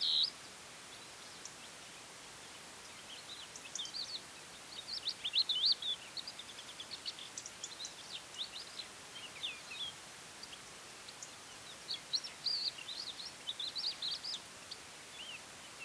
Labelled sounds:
Thekla's Lark (Galerida theklae)